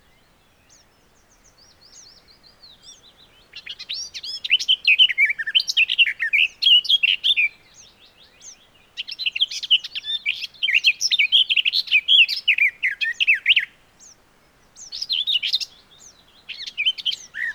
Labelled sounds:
Garden Warbler (Sylvia borin)
- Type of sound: imitation, song
- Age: adult
- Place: Burrington Ham, Mendip Hills, North Somerset, England, United Kingdom
- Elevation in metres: 180
- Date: 2020-06-20 04:51
- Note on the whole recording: 337 verses of glorious Garden Warbler song. The bird is perched in a Hawthorn tree in an area of scattered scrub on a breezy morning. Note how the nearby Willow Warbler sings between the verses of the Garden Warbler rather than singing over the top of it. There are not many obvious examples of mimicry in this bird's song but it does appear to imitate a Dunnock at 30:07 and a Whitethroat at 24:51. Recorded with an Olympus LS-12 and Sennheiser ME66 handheld. EQ adjusted slightly below 1600 Hz to control the wind sounds and edited below 400 Hz to remove a few handling bumps and the deeper wind noise